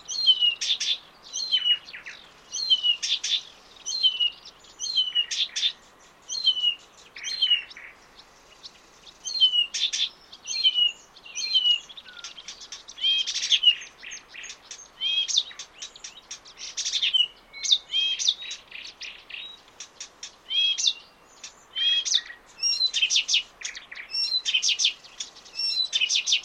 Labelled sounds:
Blyth's Reed Warbler (Acrocephalus dumetorum)
- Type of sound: song